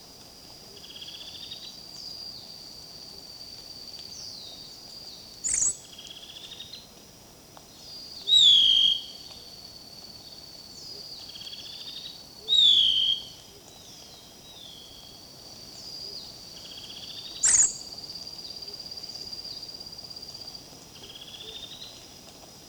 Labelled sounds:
Plumbeous-backed Thrush (Turdus reevei)
- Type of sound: call